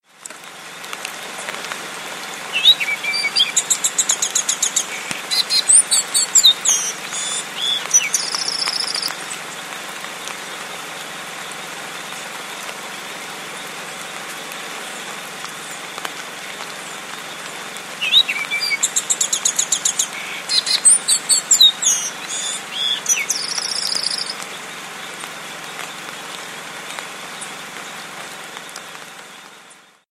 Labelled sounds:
Black-and-white Seedeater (Sporophila luctuosa)
- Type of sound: song
- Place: Unknown Road, La Florida, Pereira, Risaralda, Colombia
- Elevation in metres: 1700
- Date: 2018-09-06 14:30